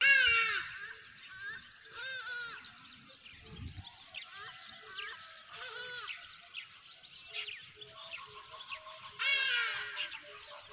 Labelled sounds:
Hadada Ibis (Bostrychia hagedash)
- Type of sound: call, flight call
- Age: adult
- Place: Mandegee farm, oloitoktok, Kenya
- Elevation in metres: 1500
- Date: 2020-12-07 8:41
- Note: one bird on the ground responding to another one in flight